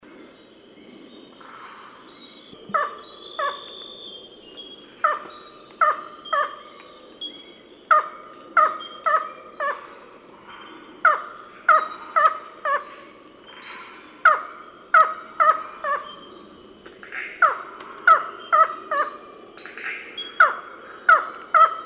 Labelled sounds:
Cryptic Forest Falcon (Micrastur mintoni)
- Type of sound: song
- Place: Caxiuanã Scientific Station, Brazil
- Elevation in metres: 30
- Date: 2005-11-08 05:39
- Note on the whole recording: terra firme forest - same bird as in XC234837